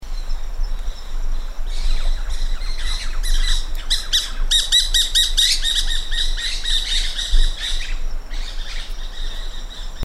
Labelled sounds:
Pfrimer's Parakeet (Pyrrhura pfrimeri)
- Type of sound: call
- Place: rio São Vicente, São Domingos, Goiás, Brazil
- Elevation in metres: 470
- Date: 2009-11-22 10:00
- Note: Flock with five individuals